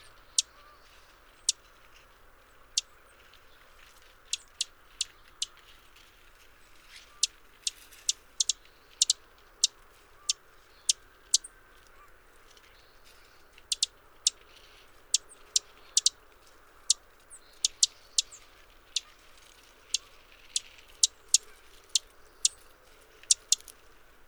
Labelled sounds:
LeConte's Sparrow (Ammospiza leconteii)